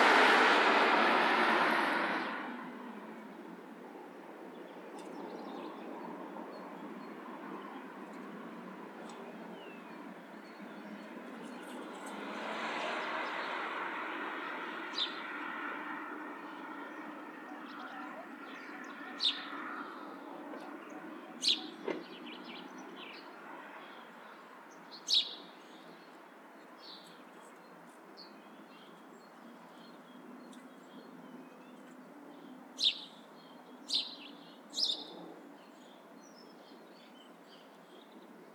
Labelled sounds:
House Sparrow (Passer domesticus)
- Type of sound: call